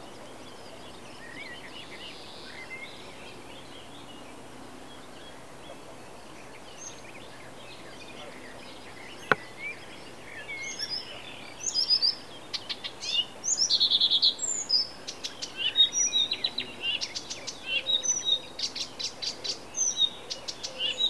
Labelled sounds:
Blyth's Reed Warbler (Acrocephalus dumetorum)